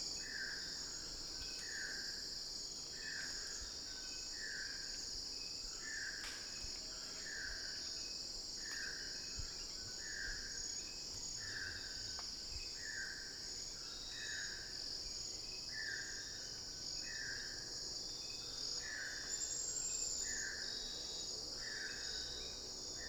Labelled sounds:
Rufous-backed Stipplethroat (Epinecrophylla haematonota)
- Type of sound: song